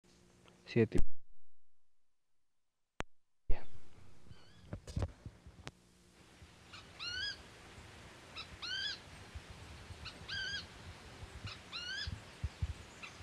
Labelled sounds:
Rufous Spinetail (Synallaxis unirufa)
- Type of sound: song
- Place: Fusagasuga, Vereda San Miguel, cerca al nacimiento del rio Chocho, Colombia
- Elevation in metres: 2510
- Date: 2006-12-12 06:15